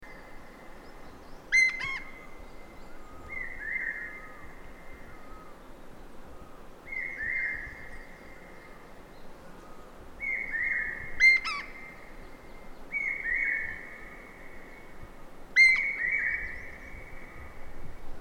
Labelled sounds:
Scaly-bellied Woodpecker (Picus squamatus)
- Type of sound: call
- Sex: male
- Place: Bhulkan, Chamoli, Uttarakhand, India
- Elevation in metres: 2900
- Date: 2015-04-10 10:00